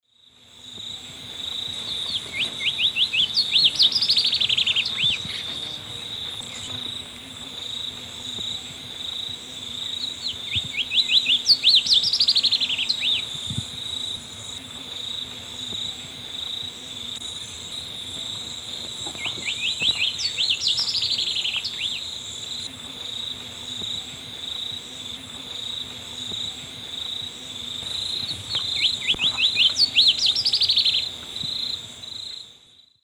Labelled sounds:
Black-lored Yellowthroat (Geothlypis auricularis)
- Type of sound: song
- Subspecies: peruviana
- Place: Zamora-Chinchipe: Chito turnoff on La Chonta-El Chorro road, Ecuador
- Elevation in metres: 1200